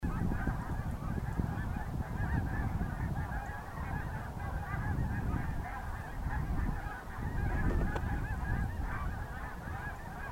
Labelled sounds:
Snow Goose (Anser caerulescens)
- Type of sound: flight call
- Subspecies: atlanticus
- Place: Bombay Hook NWR, Kent, Delaware, United States
- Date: 2012-12-28 15:00
- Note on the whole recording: A flyover of 2 to 3 thousand individuals near an observation platform. One goose near middle of recording seems to have a double-honk or double-quack. Another vocalization or rare species?